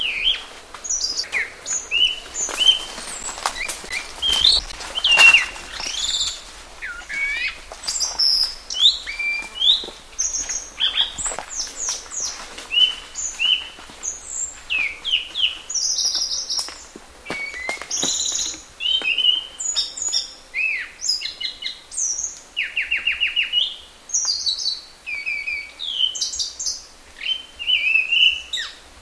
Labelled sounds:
Sulawesi Thrush (Cataponera turdoides)
- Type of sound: call, song
- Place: Lore Lindu National Park, Sulawesi, Indonesia
- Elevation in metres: 1900
- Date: 2014-09-09 10:00